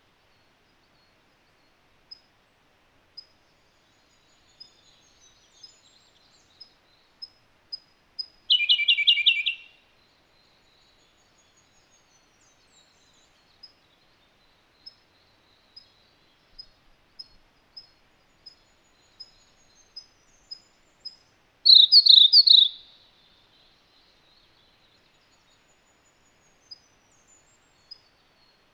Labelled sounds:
Siberian Blue Robin (Larvivora cyane)
- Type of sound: song